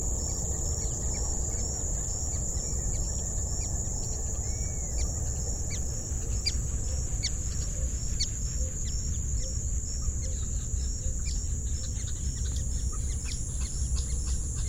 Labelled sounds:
Black-bellied Whistling Duck (Dendrocygna autumnalis)
- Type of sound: flight call
- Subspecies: fulgens
- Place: Cosoleacaque, Veracruz, Mexico
- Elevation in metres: 10
- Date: 2016-08-18 08:30
- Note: wildtronics mono amplyfied DR05 monopod 2 adult birds in flight